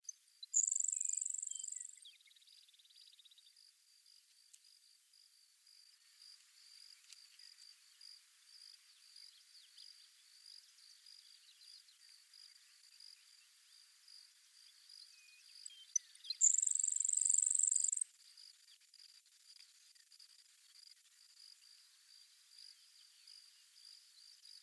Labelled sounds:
Grasshopper Sparrow (Ammodramus savannarum)
- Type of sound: song
- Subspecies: perpallidus
- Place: Old Mission Dam, San Diego River, San Diego County, United States
- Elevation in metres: 100
- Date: 1997-03-23 08:05